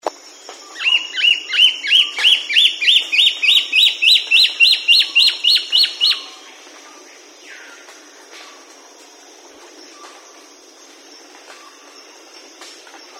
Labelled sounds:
Wing-banded Antbird (Myrmornis torquata)
- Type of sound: song
- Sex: male
- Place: Itaituba, Para, Brazil
- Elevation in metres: 80
- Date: 2012-07-24 07:00